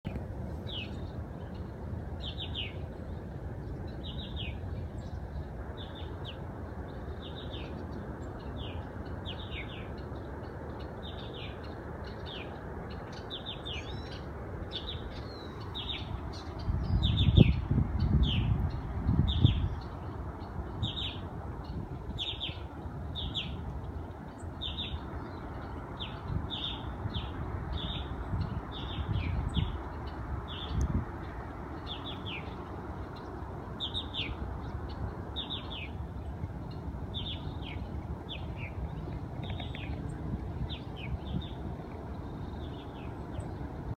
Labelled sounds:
Purple Martin (Progne subis)
- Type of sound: call
- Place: Sacramento, Sacramento County, California, United States
- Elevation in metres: 10
- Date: 2017-07-10 06:55
- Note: Two Purple Martins (one adult male) with agitated calls and Western Kingbirds mobbing something in the top of a cottonwood tree that I couldn't locate. Recorded using iPhone 6 video, converted with iConv